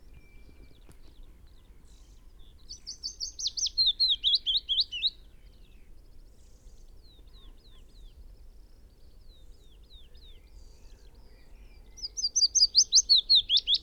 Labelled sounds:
Willow Warbler (Phylloscopus trochilus)
- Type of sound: song
- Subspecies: trochilus
- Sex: male
- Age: adult
- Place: Ryedale District, (near West Lutton), North Yorkshire, England, United Kingdom
- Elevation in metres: 100
- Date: 2020-04-14 08:27